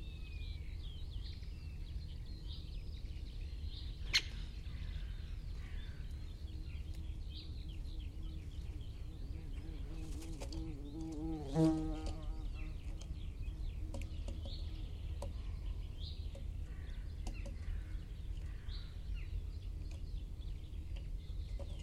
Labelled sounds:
Great Spotted Woodpecker (Dendrocopos major)
- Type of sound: call